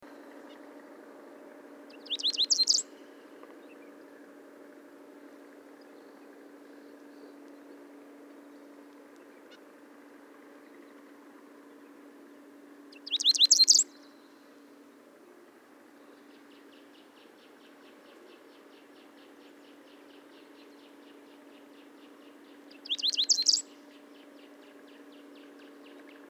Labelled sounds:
Cinnamon-breasted Bunting (Emberiza tahapisi)
- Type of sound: song
- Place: Ain Hamran, Oman
- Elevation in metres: 100
- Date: 2010-01-31 09:00